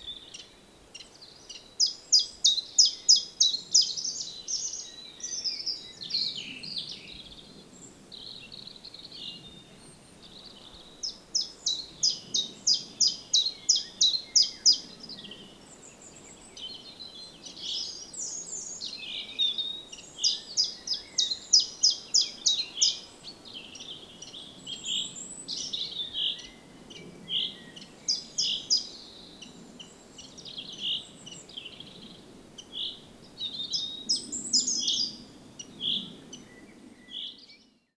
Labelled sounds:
Common Chiffchaff (Phylloscopus collybita)
- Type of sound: song